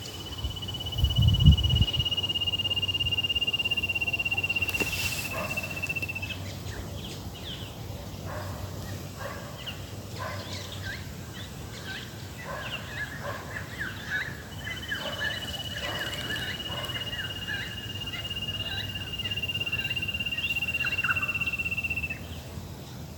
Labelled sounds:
Little Bronze Cuckoo (Chrysococcyx minutillus)
- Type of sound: call
- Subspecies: minutillus
- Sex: male
- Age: adult
- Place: Nightcliff, Darwin Municipality, Northern Territory, Australia
- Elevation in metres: 10
- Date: 2021-09-11 17:55
- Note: extended trill given from perch in low tree, about 3 m high